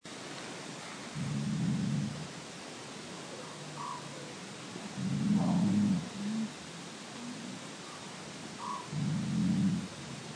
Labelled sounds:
African Scops Owl (Otus senegalensis)
- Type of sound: call
- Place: Ngorongoro Conservation Area, crater rim: Simba campsite A, Tanzania
- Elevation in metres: 2300
- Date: 2019-11-18 01:30